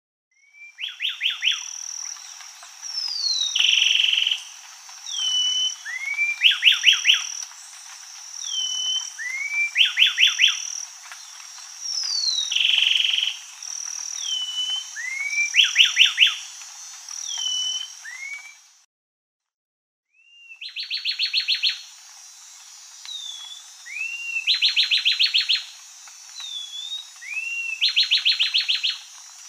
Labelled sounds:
Coraya Wren (Pheugopedius coraya)
- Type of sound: song
- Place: Montagne des chevaux - Roura, French Guiana
- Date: 2010-05-13 06:30
- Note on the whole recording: Same bird and same recording as XC54738 and XC54741